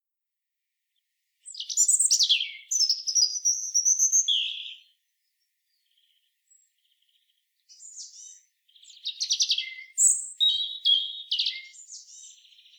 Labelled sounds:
European Robin (Erithacus rubecula)
- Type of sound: song
- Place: Essen-Werden, Ruhrgebiet, Nordrhein-Westfalen, Germany
- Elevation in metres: 90
- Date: 2016-03-11 17:01